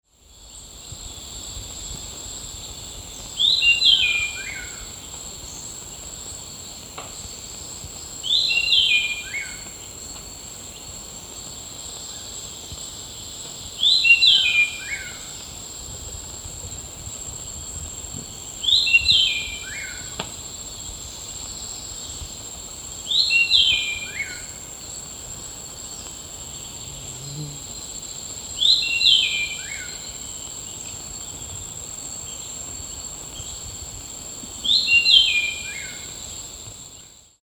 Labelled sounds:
White-breasted Wood Wren (Henicorhina leucosticta)
- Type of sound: song
- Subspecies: inornata
- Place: Esmeraldas: Playa de Oro, village and vicinity, Río Santiago, Ecuador
- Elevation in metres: 65
- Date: 1999-11-07